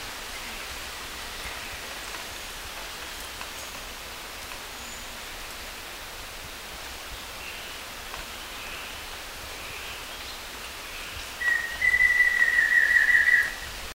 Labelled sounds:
Mayan Antthrush (Formicarius moniliger)
- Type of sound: song